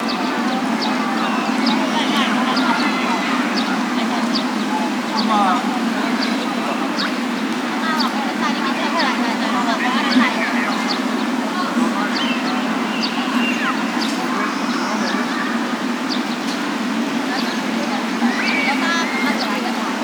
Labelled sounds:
Eurasian Tree Sparrow (Passer montanus)
- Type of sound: call
- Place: Wenhua Park (near Chiayi), Chiayi City, Taiwan Province, Taiwan
- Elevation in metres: 40
- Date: 2019-04-14 18:15
- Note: With heavy anthropocentric background noise. About 10m away Soundevice Pre Mix 3 + Rode NTG3